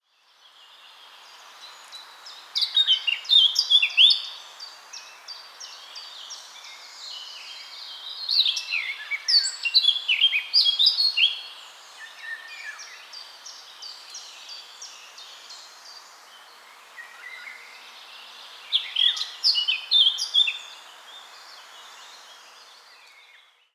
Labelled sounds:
Eurasian Blackcap (Sylvia atricapilla)
- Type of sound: song
- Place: Tychy, Tychy, śląskie, Poland
- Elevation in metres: 260
- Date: 2019-06-12 11:45
- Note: Small mixed forest, hot and sunny, high pass filter 1400 Hz 12 dB, ZOOM H1n